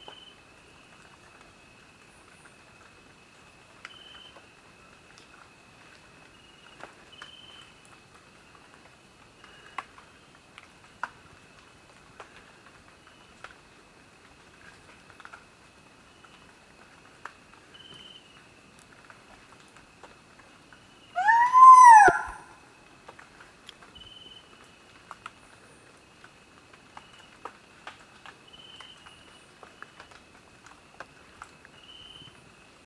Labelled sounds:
Black-banded Owl (Strix huhula)
- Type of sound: call